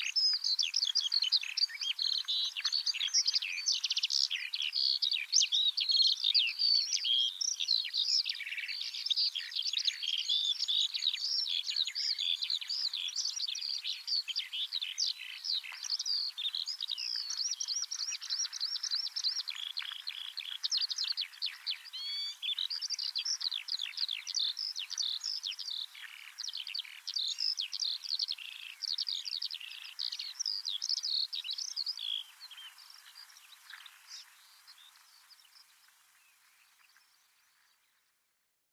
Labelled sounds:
Eurasian Skylark (Alauda arvensis)
- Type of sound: song